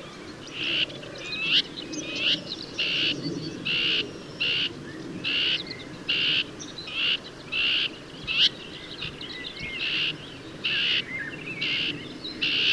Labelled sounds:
Common Whitethroat (Curruca communis)
- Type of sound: call